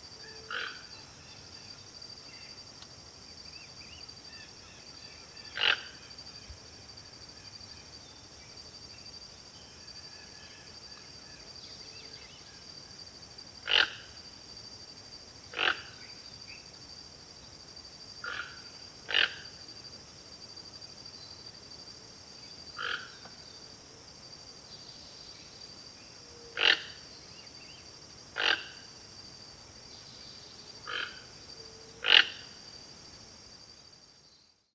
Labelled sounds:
Toco Toucan (Ramphastos toco)
- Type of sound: call